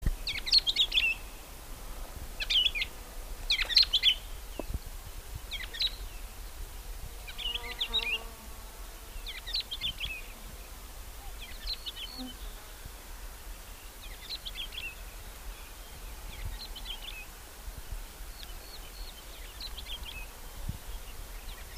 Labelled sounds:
Asian Crimson-winged Finch (Rhodopechys sanguineus)
- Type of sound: flight call
- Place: Serpmetas lava fields, Çaldıran, Van Province, Turkey
- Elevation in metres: 2100
- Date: 2013-06-26 07:00